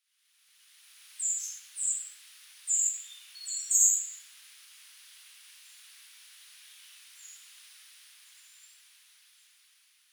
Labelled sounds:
Eyebrowed Thrush (Turdus obscurus)
- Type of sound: call
- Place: Nam Kat Yorla Pa (waterfall road), Oudomxay, Laos
- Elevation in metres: 800
- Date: 2023-03-31 08:30
- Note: Three birds in total, at least one calling while flying off